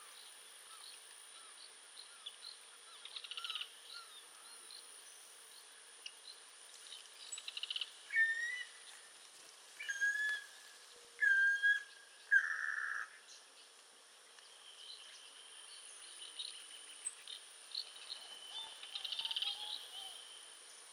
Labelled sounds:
Yellow-chinned Spinetail (Certhiaxis cinnamomeus)